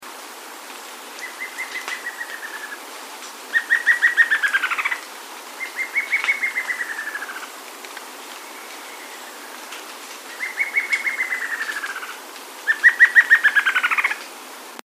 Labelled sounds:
Plain Antvireo (Dysithamnus mentalis)
- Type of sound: song
- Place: Santa Terezinha do Tocantins, State of Tocantins, Brazil
- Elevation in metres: 400
- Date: 2009-05-13 07:00